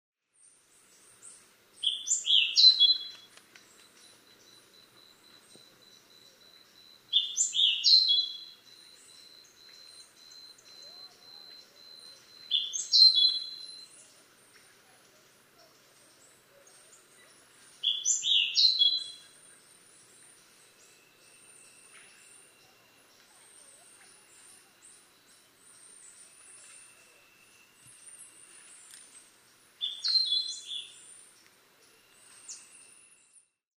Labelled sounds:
Orange-billed Nightingale-Thrush (Catharus aurantiirostris)
- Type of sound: song
- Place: San Antonio area, Perija, Cesar, Colombia
- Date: 2021-11-11 17:30